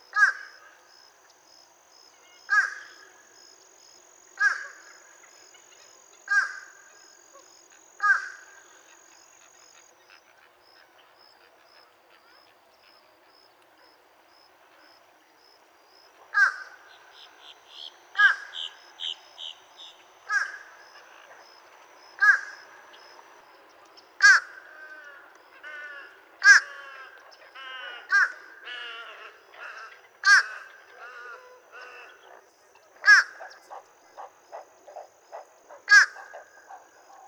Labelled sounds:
Fish Crow (Corvus ossifragus)
- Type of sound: call